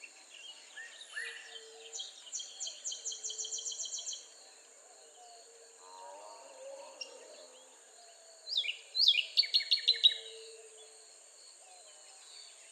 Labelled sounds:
Northern Cardinal (Cardinalis cardinalis)
- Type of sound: song